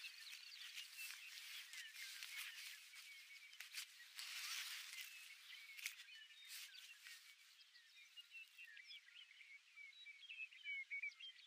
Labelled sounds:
Baird's Sparrow (Centronyx bairdii)
- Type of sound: song